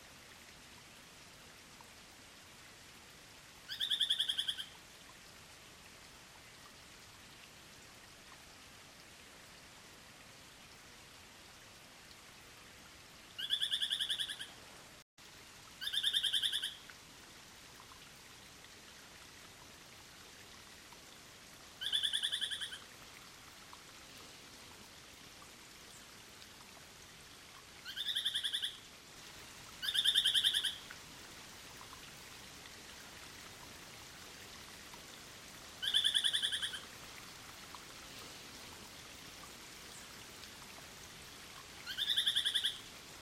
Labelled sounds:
Spillmann's Tapaculo (Scytalopus spillmanni)
- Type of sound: song